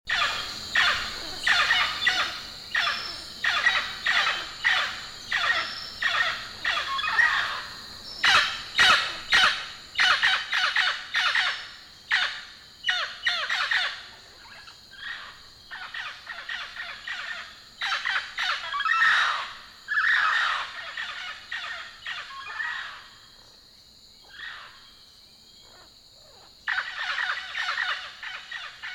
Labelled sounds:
Southern Mealy Amazon (Amazona farinosa)
- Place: PNN Chiribiquete, cuñaré, Colombia
- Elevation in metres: 350
- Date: 2000-01-11